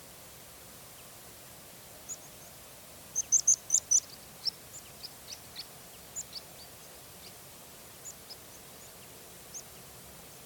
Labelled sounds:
Meadow Pipit (Anthus pratensis)
- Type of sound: flight call
- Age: adult
- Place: Alto Guadalquivir (near Villafranca de Córdoba), Córdoba, Andalucía, Spain
- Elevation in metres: 170
- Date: 2022-09-20
- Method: in the hand
- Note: algún ejemplar llegado demasiado temprano en su migración invernal, posiblemente por un fracaso reproductivo. Hábitat consistente en pastizal ganadero con acebuches y alguna encina